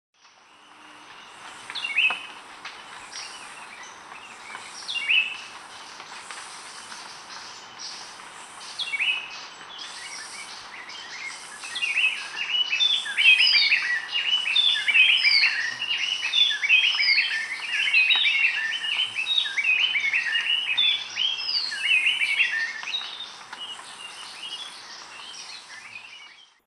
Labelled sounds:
Grey-breasted Wood Wren (Henicorhina leucophrys)
- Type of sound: duet
- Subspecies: hilaris
- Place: Esmeraldas: El Cristal Alto, Río Pachamama valley, Ecuador
- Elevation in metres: 1250